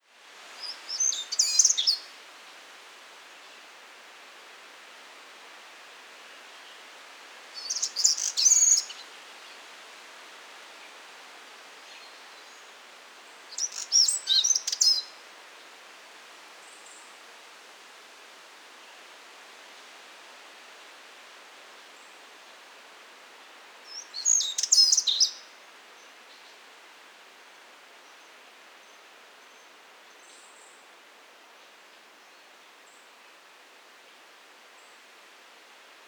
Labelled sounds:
Reunion Stonechat (Saxicola tectes)
- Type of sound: song
- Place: Forêt de Mare Longue, Saint-Philippe, Reunion Island, France
- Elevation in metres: 180
- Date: 2017-09-27 11:40
- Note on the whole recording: High-pass filtered (1500Hz, 6db)